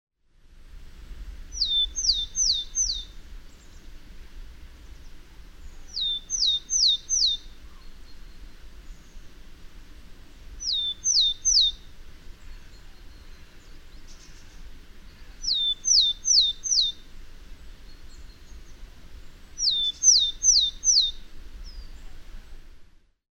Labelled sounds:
Willow Tit (Poecile montanus)
- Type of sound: song
- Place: Büllingen, Liège, Wallonie, Belgium
- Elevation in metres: 550
- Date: 2021-02-19 14:30
- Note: ID based on slower song than Marsh Tit